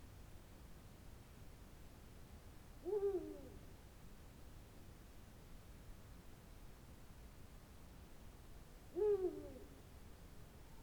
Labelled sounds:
Eurasian Eagle-Owl (Bubo bubo)
- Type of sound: song